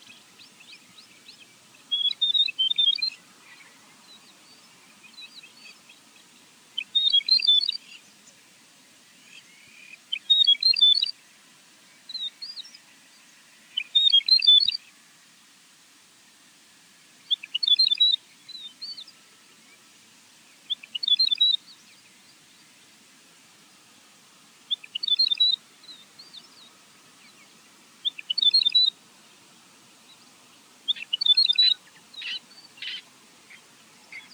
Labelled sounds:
Large-billed Lark (Galerida magnirostris)
- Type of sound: song